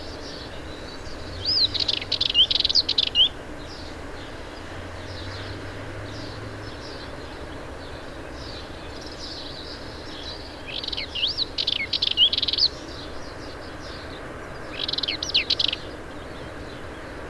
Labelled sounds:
Sardinian Warbler (Curruca melanocephala)
- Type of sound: song
- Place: Parc ecologique Izadia (near Anglet), Pyrénées-Atlantiques, Nouvelle-Aquitaine, France
- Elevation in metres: 0
- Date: 2019-06-13 07:30